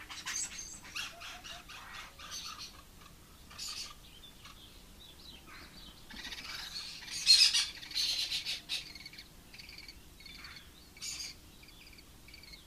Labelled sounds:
Lesser Kestrel (Falco naumanni)